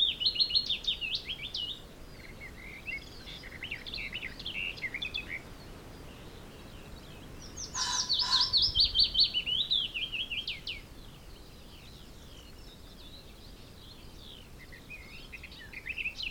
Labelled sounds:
Willow Warbler (Phylloscopus trochilus)
- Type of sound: song